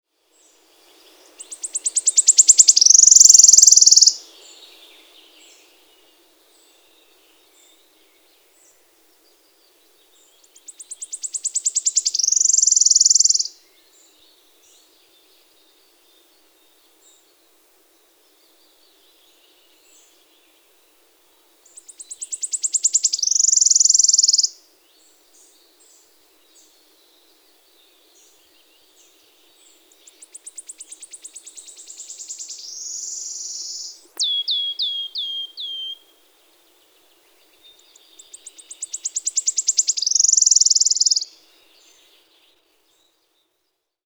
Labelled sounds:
Wood Warbler (Phylloscopus sibilatrix)
- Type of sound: call, song
- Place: Råbäck Kinnekulle, Västra Götalands län, Sweden
- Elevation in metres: 110
- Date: 1975-05-07 00:00